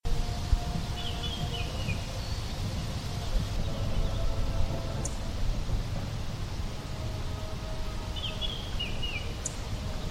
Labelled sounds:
Baltimore Oriole (Icterus galbula)
- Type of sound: call
- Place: Millbury, Worcester, Massachusetts, United States
- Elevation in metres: 130
- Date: 2013-06-23 13:30
- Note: Local powerline with lots of blackbirds, Warbling Vireos and other birds who like powerline habitat with surrounding still water. Bird was out near the water and couldn't get closer. Sounds to me as if it's saying "He He Who Who. Voice reminds me of an Eastern Bluebird but the bird didn't sound garbled which is how bluebirds sound to me. Sorry for the background noise-town parade